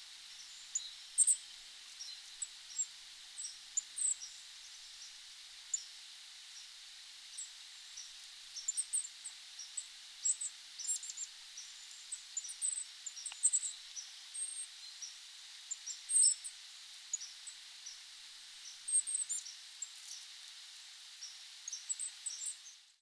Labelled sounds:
Golden-crowned Kinglet (Regulus satrapa)
- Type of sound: call